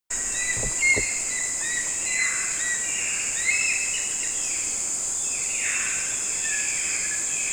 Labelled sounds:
Andaman Serpent Eagle (Spilornis elgini)
- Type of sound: flight call
- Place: Chidiya Tapu, half way along road, South Andaman, India
- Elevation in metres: 110
- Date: 2022-03-13 12:39